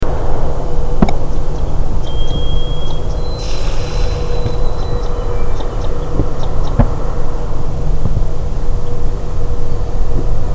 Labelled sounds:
Northern Shoveler (Spatula clypeata)
- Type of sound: call
- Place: Wood Buffalo (near Fort McMurray), Division No. 16, Alberta, Canada
- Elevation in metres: 260
- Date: 2013-06-17 22:00